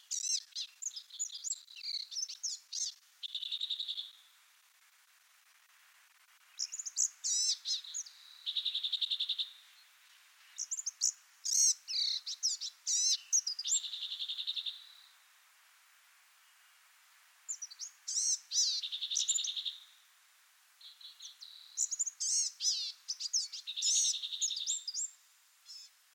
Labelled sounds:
Blue-grey Gnatcatcher (Polioptila caerulea)